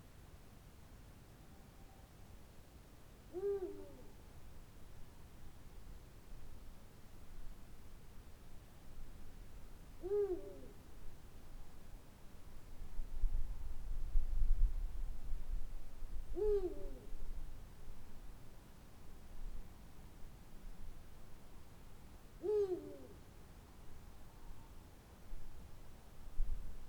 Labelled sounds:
Eurasian Eagle-Owl (Bubo bubo)
- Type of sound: song